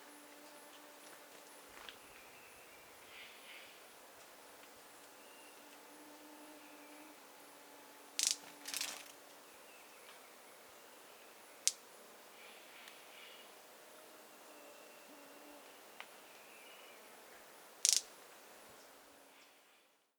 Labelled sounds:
Bronze-olive Pygmy Tyrant (Pseudotriccus pelzelni)